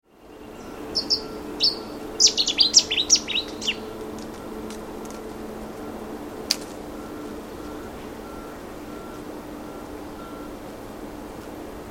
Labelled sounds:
Cetti's Warbler (Cettia cetti)
- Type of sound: song
- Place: Brañas de Laíño, Dodro, A Coruña, Galicia, Spain
- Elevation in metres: 0
- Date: 2021-10-08 13:00